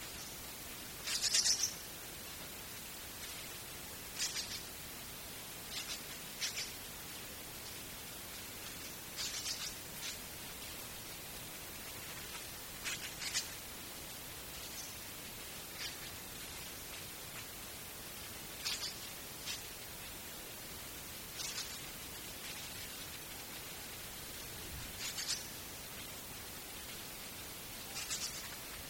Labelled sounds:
Shiny Whistling Thrush (Myophonus melanurus)
- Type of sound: call
- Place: Mount Kerinci, West Sumatra, Sumatra, Indonesia
- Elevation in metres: 2100
- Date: 2015-02-24 08:30